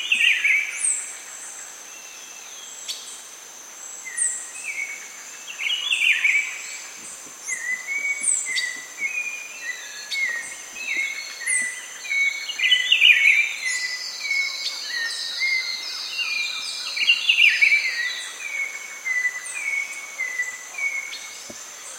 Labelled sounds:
Cocoa Thrush (Turdus fumigatus)
- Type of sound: song